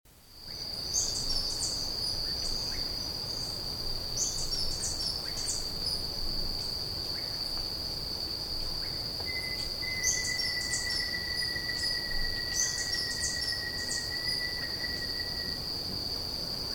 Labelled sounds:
Golden-tailed Sapphire (Chrysuronia oenone)
- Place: PNN Tamá, san Isidro Finca don Pablo Contreras, Colombia
- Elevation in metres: 1000
- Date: 1999-09-21